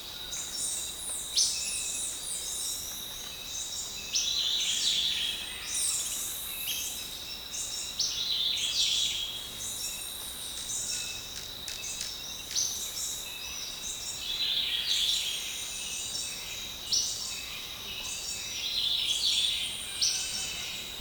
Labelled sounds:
Rufous-naped Greenlet (Pachysylvia semibrunnea)
- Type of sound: song